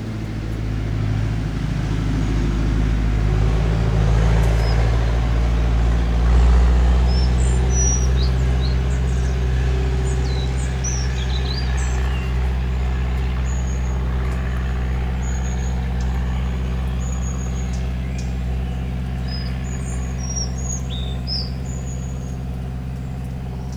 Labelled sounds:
Collared Flycatcher (Ficedula albicollis)